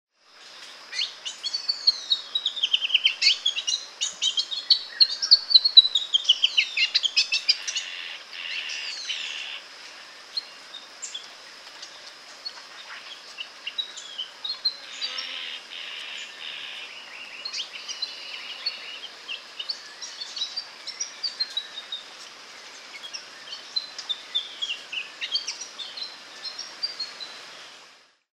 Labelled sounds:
Olive Sunbird (Cyanomitra olivacea)